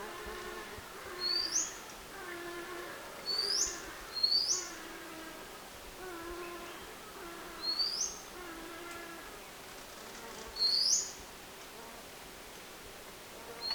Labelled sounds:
Spot-throat (Modulatrix stictigula)
- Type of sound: call